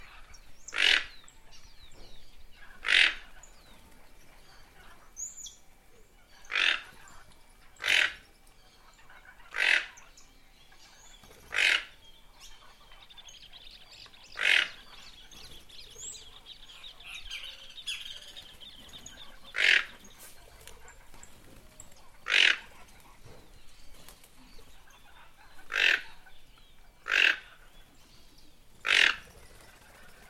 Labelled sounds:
Toco Toucan (Ramphastos toco)
- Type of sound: call
- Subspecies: albogularis
- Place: Pantanal Wildlife Center, MT, Brazil
- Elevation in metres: 110
- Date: 2017-07-23 06:20